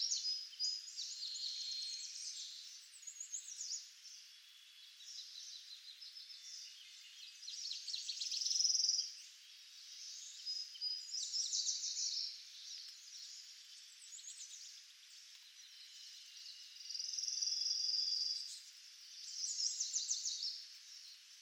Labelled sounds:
Orange-crowned Warbler (Leiothlypis celata)
- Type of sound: song